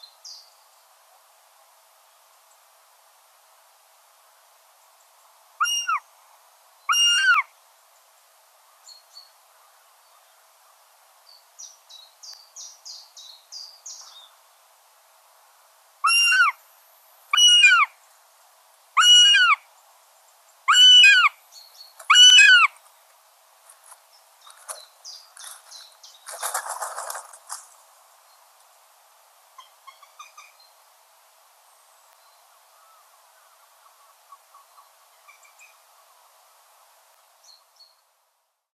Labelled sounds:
Northern Goshawk (Accipiter gentilis)
- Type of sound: call